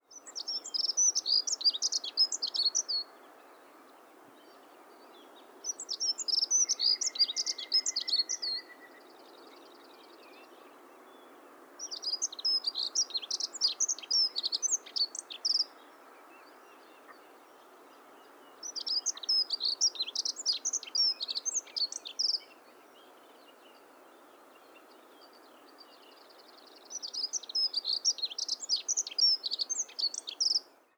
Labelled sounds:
Dunnock (Prunella modularis)
- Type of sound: song
- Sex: male
- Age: adult
- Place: Arrondissement de Saint-Girons (near Arrien-en-Bethmale), Ariege, Occitanie, France
- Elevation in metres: 900
- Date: 2021-03-23 08:30
- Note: Recorded with a Sennheiser ME66 connected to a ZOOM H4n. 250Hz high-pass filter